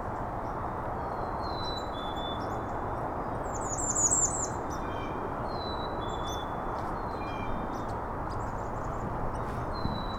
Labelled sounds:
Bay-breasted Warbler (Setophaga castanea)
- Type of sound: song